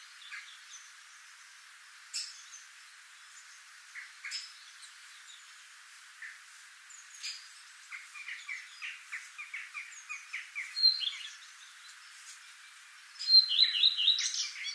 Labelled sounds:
Common Redstart (Phoenicurus phoenicurus)
- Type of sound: Song